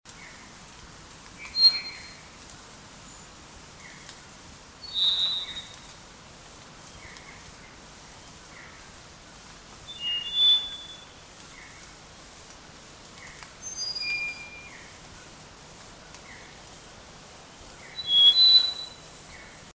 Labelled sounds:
Black-faced Solitaire (Myadestes melanops)
- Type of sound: song
- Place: Monte Verde Cloud Forest Reserve, Costa Rica
- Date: 1988-03-27 9:55
- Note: All my CR recordings 1988 were made with a Sony TCM-3 tape recorder, before crumbling up these were digitally remastered in 2007